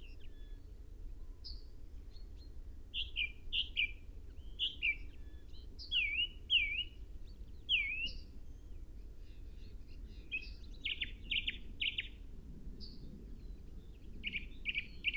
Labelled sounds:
Song Thrush (Turdus philomelos)
- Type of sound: song